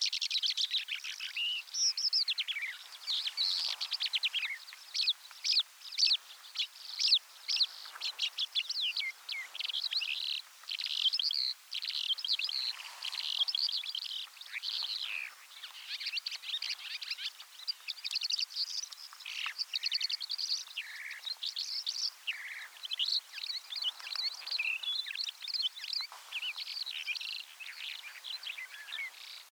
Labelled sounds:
Calandra Lark (Melanocorypha calandra)